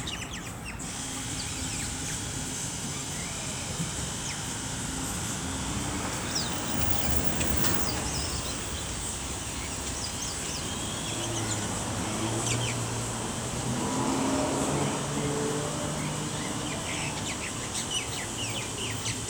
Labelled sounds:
Common Myna (Acridotheres tristis)